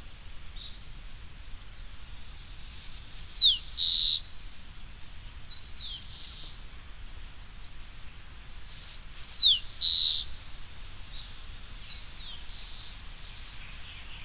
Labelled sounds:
Rufous-collared Sparrow (Zonotrichia capensis)
- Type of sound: song